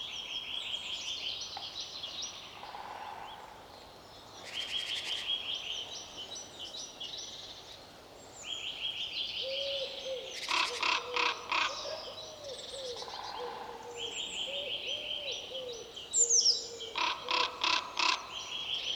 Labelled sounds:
Northern Raven (Corvus corax)